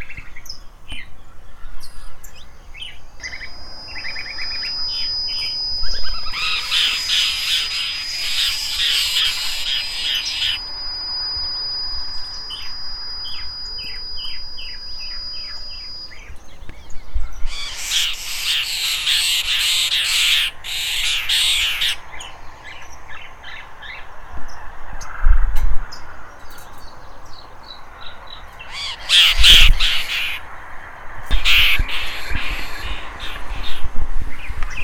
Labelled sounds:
Chalk-browed Mockingbird (Mimus saturninus)
- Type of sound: alarm call
- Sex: female, male
- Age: juvenile
- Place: Av. Dom Pedro I (near Goiânia), Goiânia, State of Goiás, Brazil
- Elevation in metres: 750
- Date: 2022-04-03 06:00